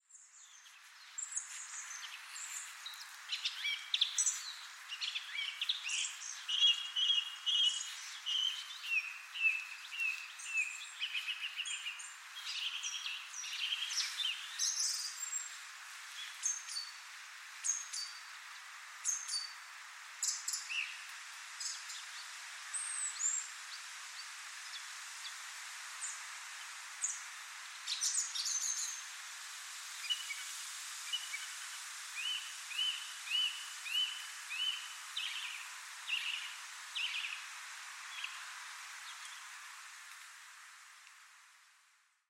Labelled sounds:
Song Thrush (Turdus philomelos)
- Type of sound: song
- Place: Estuário do Âncora, Caminha, Viana do Castelo, Portugal
- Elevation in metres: 0
- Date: 2023-03-10 18:50